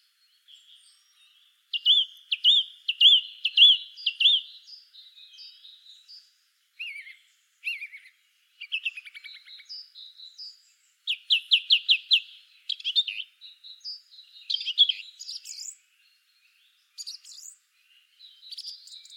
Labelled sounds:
Song Thrush (Turdus philomelos)
- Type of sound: song